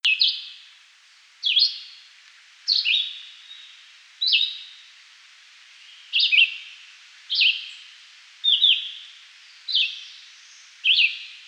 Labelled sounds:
Red-eyed Vireo (Vireo olivaceus)
- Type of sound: song
- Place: Locust Spring, Blue Grass, Highland County, Virginia, United States
- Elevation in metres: 1100
- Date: 2017-06-03 09:10
- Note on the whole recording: Field Number: VA2017 JRS 50